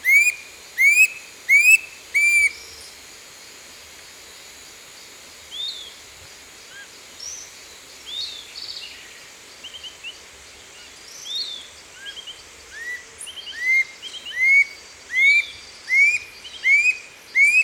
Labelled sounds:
Grey-hooded Attila (Attila rufus)
- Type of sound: song